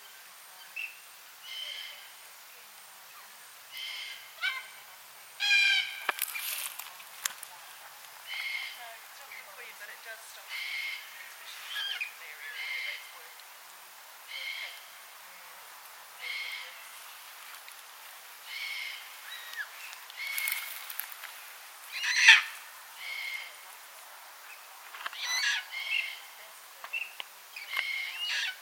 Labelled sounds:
Red-tailed Black Cockatoo (Calyptorhynchus banksii)
- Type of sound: call
- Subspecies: banksii
- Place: Litchfield National Park (near Litchfield Park), Un-Incorporated Area, Northern Territory, Australia
- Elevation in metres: 220
- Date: 2019-09-02 17:00
- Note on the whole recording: Calls from a pair perched 15 meters high at top of a tree. Three other individuals are perched in nearby trees but are not calling